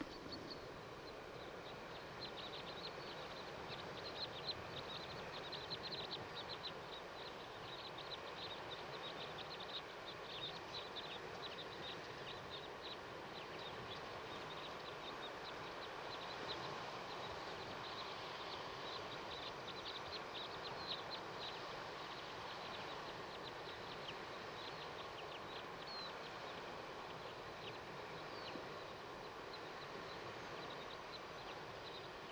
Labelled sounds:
Red Crossbill (Loxia curvirostra)
- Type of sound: flight call
- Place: Sääre, Saaremaa Parish, Saare maakond, Estonia
- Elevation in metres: 0
- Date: 2020-07-10 06:00
- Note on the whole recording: Migration over Baltic sea